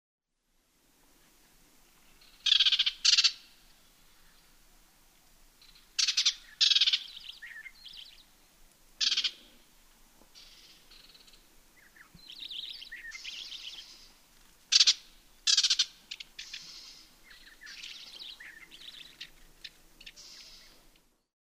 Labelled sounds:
Lesser Whitethroat (Curruca curruca)
- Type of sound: call
- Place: Habib, Ad Dakhiliyah ‍Governorate, Oman
- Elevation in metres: 1900
- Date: 2023-01-19 08:00